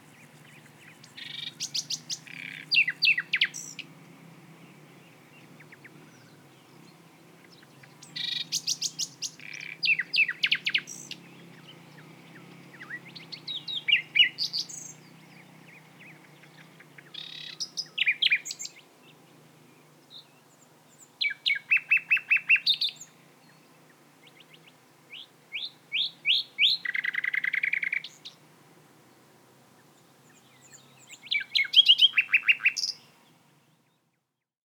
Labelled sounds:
Common Nightingale (Luscinia megarhynchos)
- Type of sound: song